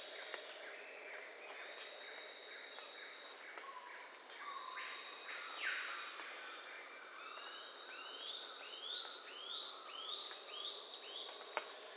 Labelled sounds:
Grey Antwren (Myrmotherula menetriesii)
- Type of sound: song